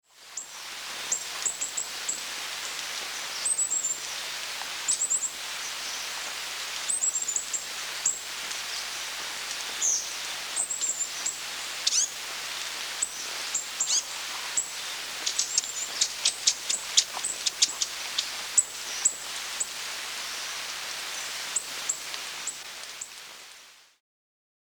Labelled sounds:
Sulphur-billed Nuthatch (Sitta oenochlamys)
- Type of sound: song
- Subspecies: mesoleuca
- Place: Mount Polis, Luzon, Philippines